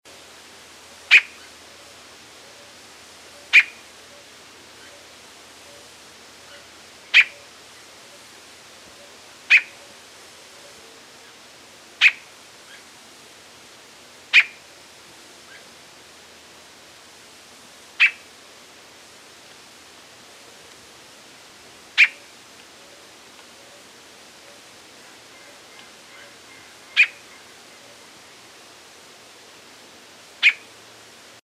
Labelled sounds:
Scarlet-throated Tanager (Compsothraupis loricata)
- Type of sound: call
- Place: Rio Araguaia, Parque Estadual do Cantão, Pium, Tocantins, Brazil
- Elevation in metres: 160
- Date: 1999-08-29 8:11
- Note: DCB 268-4a